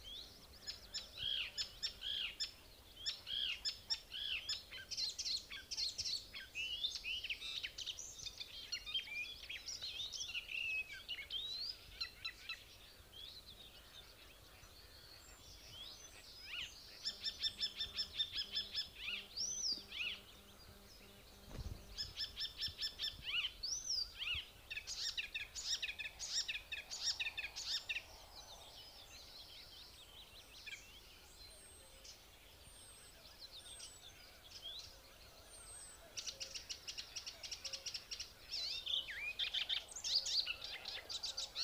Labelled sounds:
Icterine Warbler (Hippolais icterina)
- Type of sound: song